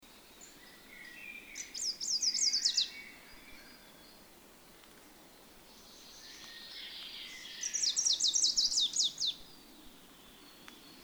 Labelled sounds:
Greenish Warbler (Phylloscopus trochiloides)
- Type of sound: song
- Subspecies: viridanus
- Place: Korolyov, Gorod Korolev, Moskovskaya oblast', Russian Federation
- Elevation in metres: 160
- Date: 2020-05-23 13:30